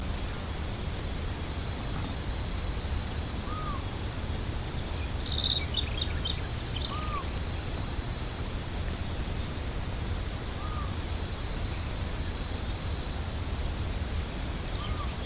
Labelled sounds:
Collared Forest Falcon (Micrastur semitorquatus)
- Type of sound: flight call, song
- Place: Poções, Bahia, Brazil
- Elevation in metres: 1100
- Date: 2016-02-14 05:40